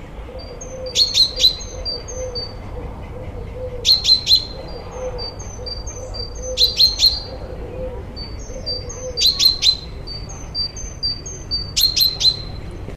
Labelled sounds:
Common Chaffinch (Fringilla coelebs)
- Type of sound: call